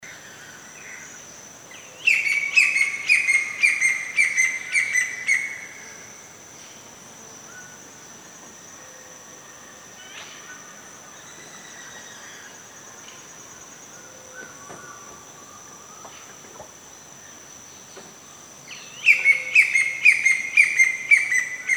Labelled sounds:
Strong-billed Woodcreeper (Xiphocolaptes promeropirhynchus)
- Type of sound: call, song
- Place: Rio Teuini, Serginal Tupy, Pauini, Amazonas, Brazil
- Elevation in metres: 100
- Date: 2013-05-11 07:00
- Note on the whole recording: em mata de várzea